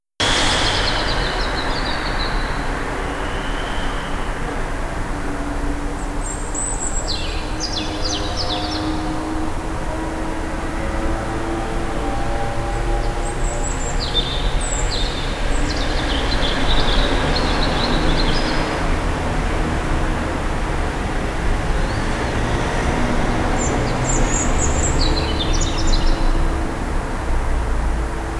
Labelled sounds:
European Robin (Erithacus rubecula)
- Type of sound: song
- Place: Santa Maria, Mato Santo Espírito(near Tavira), Tavira, Faro, Portugal
- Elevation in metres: 30
- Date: 2018-12-11 17:46